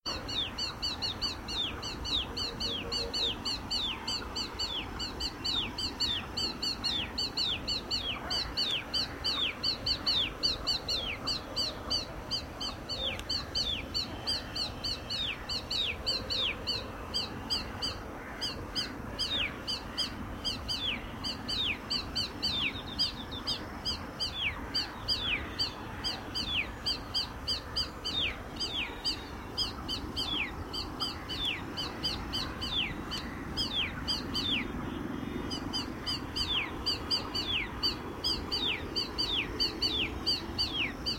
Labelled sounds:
Striated Babbler (Argya earlei)
- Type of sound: call
- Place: Noida, Gautam Buddh Nagar, Uttar Pradesh, India
- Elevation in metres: 200
- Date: 2015-12-07 09:30